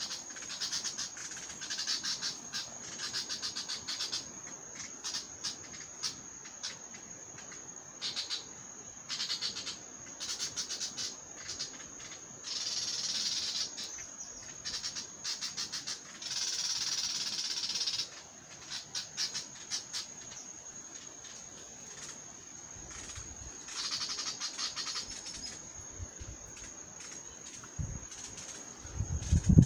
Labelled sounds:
Bay Wren (Cantorchilus nigricapillus)
- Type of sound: call